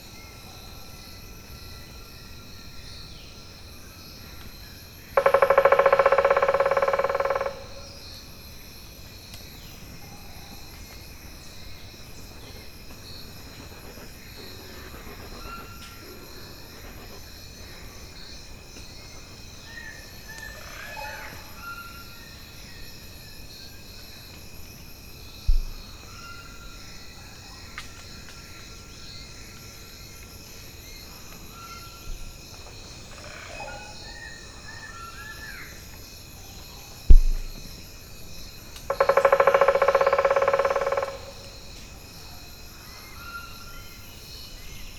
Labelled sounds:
Lineated Woodpecker (Dryocopus lineatus)
- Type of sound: song
- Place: Los Indios, Pando, BO, Bolivia
- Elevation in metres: 150
- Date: 2005-10-10 06:30
- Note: Habitat: Tall riverine forest. Weather: Clear, humid. Perch height: 25m. Distance to observer: 40m. Id-ed by: Voice. Sex of main vocalizer: ?. Number vocalizing: 1?